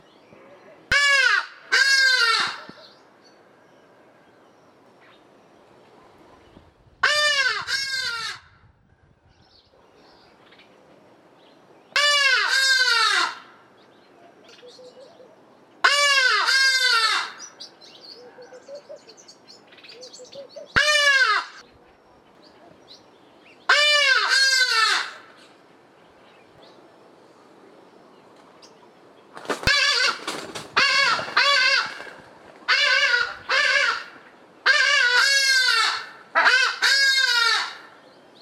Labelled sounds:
Hadada Ibis (Bostrychia hagedash)
- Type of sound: call
- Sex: female, male
- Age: adult
- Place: Makana Local Municipality (near Grahamstown), Western District, Eastern Cape, South Africa
- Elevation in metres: 600
- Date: 2020-03-27 18:00
- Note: A pair of birds calling from a suburban garden as they were about to roost in their favourite tree for the night. One bird was already in the tree and the mate was on the roof of the house answering the mate each him it called. Towards the end an African Harrier Hawk flew into the tree and the bird on the roof spooked and flew off in a panic while the mate stayed in the tree. Recorded in autumn in the early evening